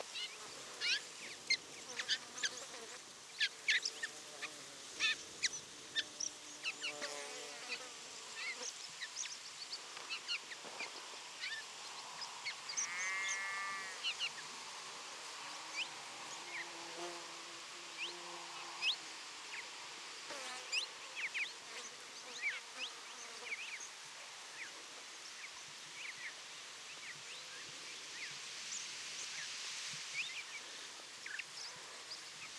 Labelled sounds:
Mongolian Finch (Bucanetes mongolicus)
- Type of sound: alarm call, call
- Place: Zereg, Khovd, Mongolia
- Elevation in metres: 1100
- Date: 2022-09-04 08:30